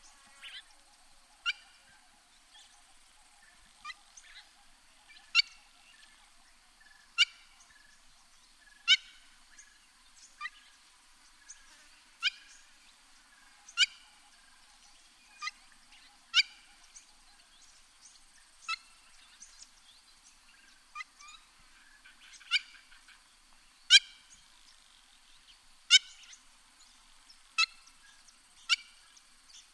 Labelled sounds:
Hamerkop (Scopus umbretta)
- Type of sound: call